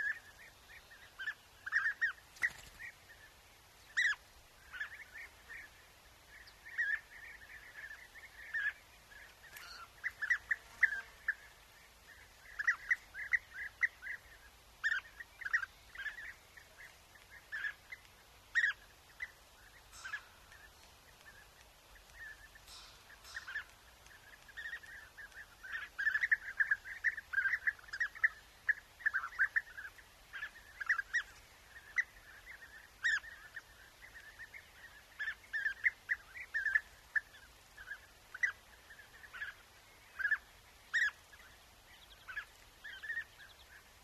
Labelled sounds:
European Bee-eater (Merops apiaster)